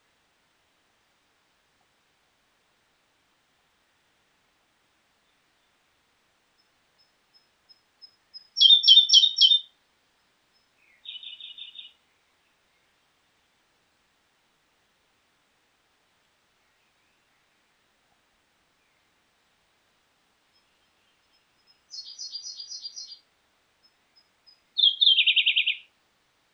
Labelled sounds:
Siberian Blue Robin (Larvivora cyane)
- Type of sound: song